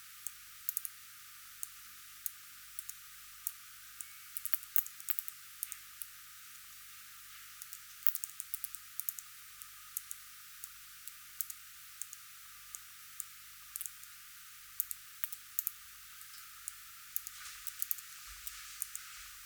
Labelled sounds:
Sickle-bearing Bush-cricket (Phaneroptera falcata)
- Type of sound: calling song